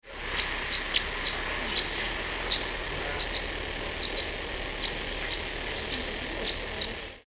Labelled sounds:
Red Crossbill (Loxia curvirostra)
- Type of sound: flight call
- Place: Nyköping Municipality, Södermanlands län, Sweden
- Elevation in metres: 90
- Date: 2020-01-19 08:30
- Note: N4, Type C, Glip